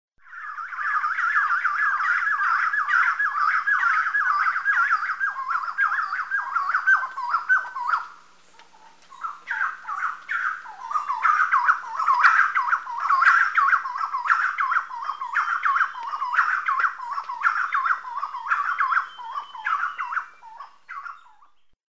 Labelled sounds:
Dark-backed Wood Quail (Odontophorus melanonotus)
- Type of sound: duet
- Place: Pichincha: Mindo area, Ecuador
- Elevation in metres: 1400